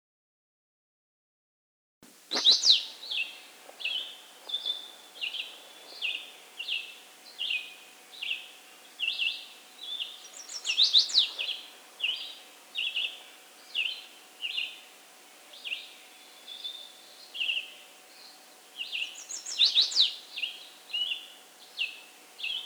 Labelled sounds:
Chestnut-sided Warbler (Setophaga pensylvanica)
- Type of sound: song
- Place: Hill Higher State Forest Chautauqua County, New York, United States
- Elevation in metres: 500
- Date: 2001-06-17 06:30